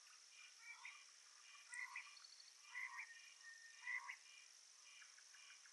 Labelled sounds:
Common Quail (Coturnix coturnix)
- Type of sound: call
- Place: Lawki Swamp, Biebrza NP, Gm. Trzcianne, moniecki, podlaskie, Poland
- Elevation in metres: 100
- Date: 2020-05-23 2:45